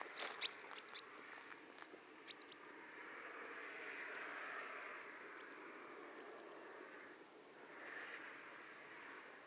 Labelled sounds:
Western Yellow Wagtail (Motacilla flava)
- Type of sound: flight call
- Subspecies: leucocephala
- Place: Altanteel, Zereg, Khovd, Mongolia
- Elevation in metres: 1100
- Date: 2022-09-02 09:30